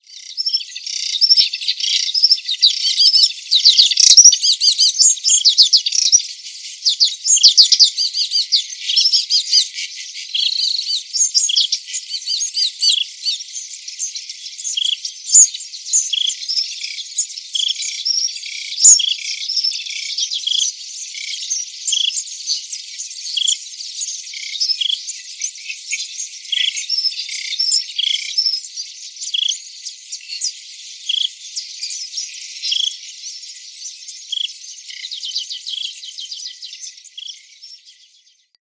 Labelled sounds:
Southern Red Bishop (Euplectes orix)
- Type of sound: call
- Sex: male
- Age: adult
- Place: City of Matlosana (near Buffelsvallei), Southern DC, North West, South Africa
- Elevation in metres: 1400
- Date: 2021-01-05 07:30
- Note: Displaying in reeds at nesting site